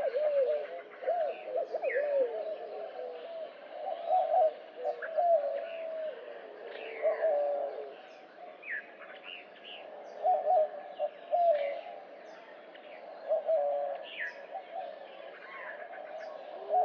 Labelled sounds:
Red-billed Pigeon (Patagioenas flavirostris)